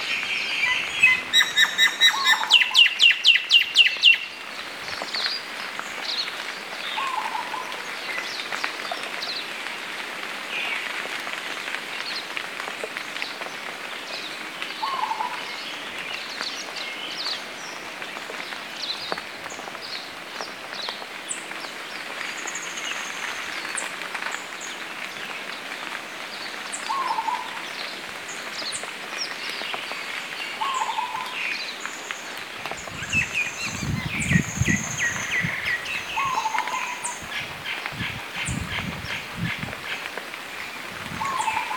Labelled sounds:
Common Myna (Acridotheres tristis)